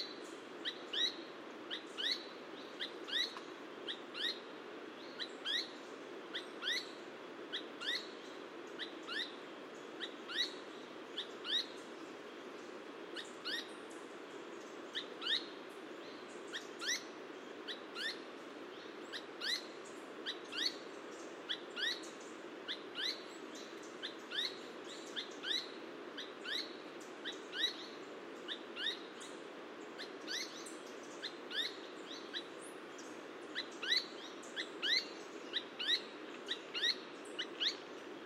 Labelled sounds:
Azara's Spinetail (Synallaxis azarae)
- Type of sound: song